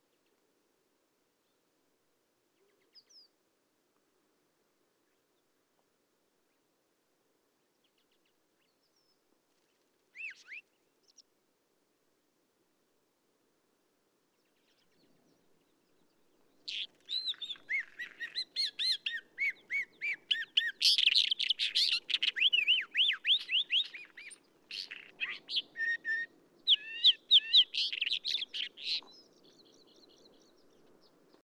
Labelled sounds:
Isabelline Wheatear (Oenanthe isabellina)
- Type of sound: song
- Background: Twite (Linaria flavirostris)
- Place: Soyol, Mongolia
- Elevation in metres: 2265
- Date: 2013-05-30 07:07